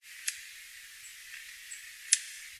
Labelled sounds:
Emerald-bellied Puffleg (Eriocnemis aline)
- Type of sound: call
- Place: Carpish Tunnel, Huánuco, Peru
- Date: 2008-07-31 09:00
- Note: ID certainty 90%. (Archiv. tape 534 side A track 114 seq. A)